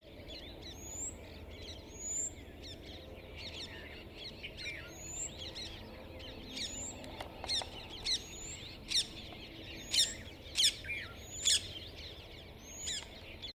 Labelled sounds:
Small Minivet (Pericrocotus cinnamomeus)
- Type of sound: song
- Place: Tonk, Rajasthan, India
- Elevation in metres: 340
- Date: 2017-03-08 06:30
- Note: The male Small Minivet was on the electrical line and singing for about five minutes